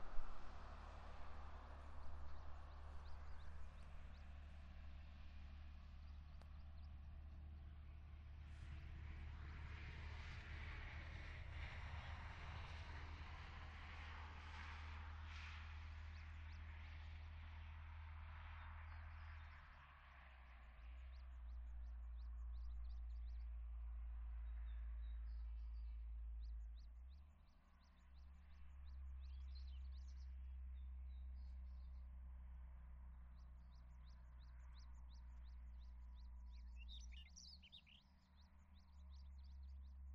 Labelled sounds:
Siberian Rubythroat (Calliope calliope)
- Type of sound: song